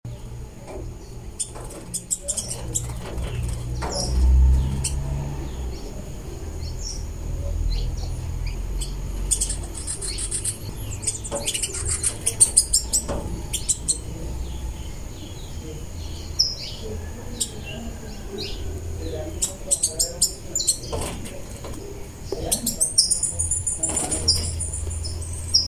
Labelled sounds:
Guira Tanager (Hemithraupis guira)
- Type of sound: alarm call, song
- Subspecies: guirina
- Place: Ibagué, Ibagué, Tolima, Colombia
- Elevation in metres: 1300
- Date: 2021-02-22 10:30